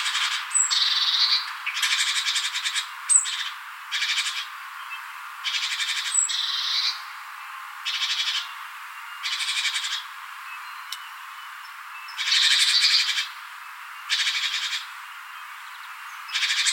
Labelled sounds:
Great Tit (Parus major)
- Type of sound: alarm call